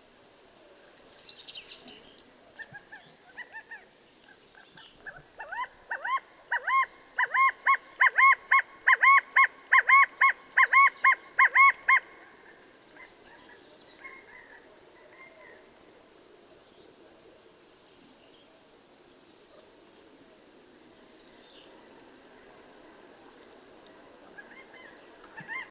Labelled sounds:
California Quail (Callipepla californica)